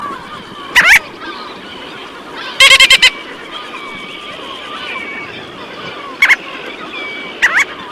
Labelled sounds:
Gull-billed Tern (Gelochelidon nilotica)
- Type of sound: flight call
- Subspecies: nilotica
- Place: Ile District, Almaty Province, Kazakhstan
- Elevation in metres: 650
- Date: 2005-06-08